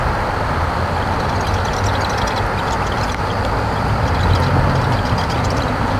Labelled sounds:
Marsh Wren (Cistothorus palustris)
- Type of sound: song
- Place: Oakville, Halton Regional Municipality, Ontario, Canada
- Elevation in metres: 160
- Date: 2016-09-27 18:53
- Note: A Marsh Wren singing from a narrow strip of cattails around a storm water pond in a city park